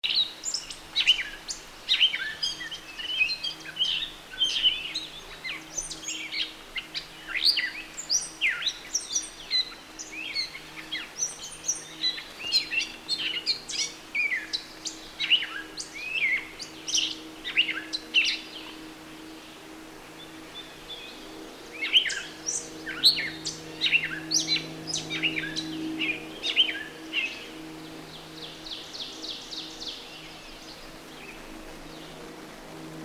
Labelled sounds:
Grey Catbird (Dumetella carolinensis)
- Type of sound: mimic-songs, song
- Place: Bigelow Hollow State Park, Breakneck Pond area, Union, CT, United States
- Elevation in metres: 200
- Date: 2017-05-27 14:30
- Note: 3m away in Kalmia laurels at border of lake